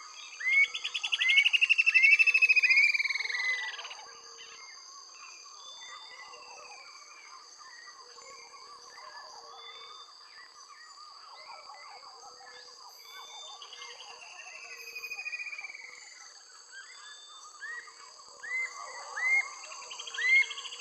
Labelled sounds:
Straight-billed Woodcreeper (Dendroplex picus)
- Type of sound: song